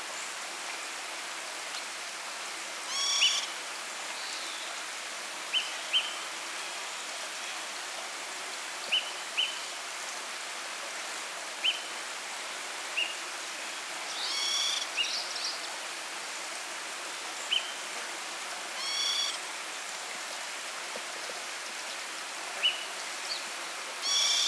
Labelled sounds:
Orange-billed Nightingale-Thrush (Catharus aurantiirostris)
- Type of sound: call
- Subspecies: clarus
- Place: Km 260 on Hwy 16 to Yecora, Sonora, Mexico
- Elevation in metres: 1700
- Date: 2015-08-15 10:10